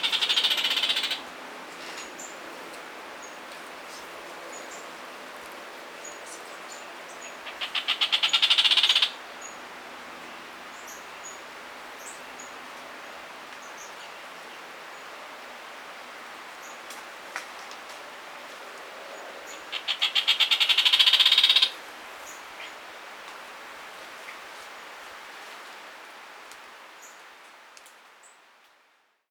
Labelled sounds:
Tepui Foliage-gleaner (Syndactyla roraimae)